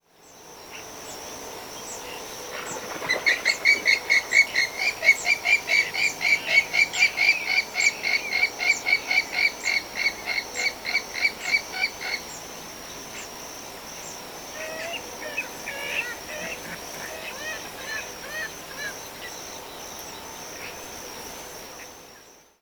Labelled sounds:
Western Swamphen (Porphyrio porphyrio)
- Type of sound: song
- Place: Marjal dels Moros (Sagunt), Valencia, Comunidad Valenciana, Spain
- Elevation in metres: 0
- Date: 2020-06-18 09:11